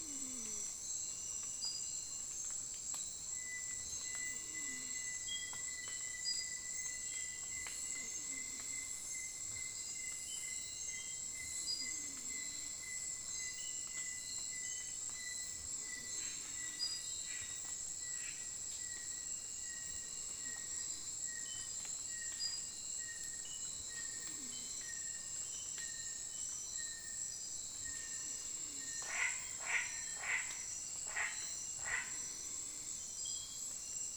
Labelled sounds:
Rusty Tinamou (Crypturellus brevirostris)
- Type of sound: song
- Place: Forêt basse Paul Isnard, Saint-Laurent-du-Maroni, French Guiana
- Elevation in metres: 130
- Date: 2020-10-29 00:30
- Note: Full night recorded in low forest on saprolyte